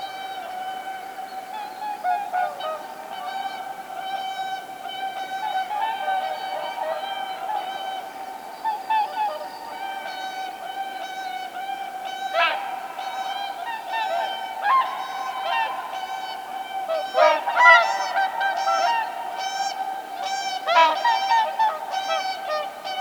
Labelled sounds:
Whooper Swan (Cygnus cygnus)